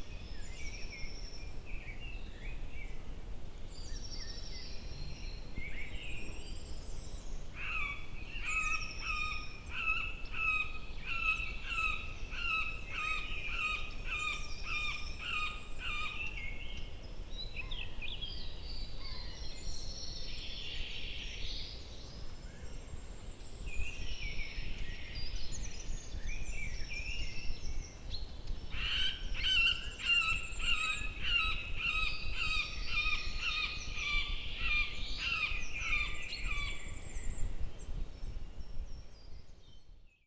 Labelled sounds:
Middle Spotted Woodpecker (Dendrocoptes medius)
- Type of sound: song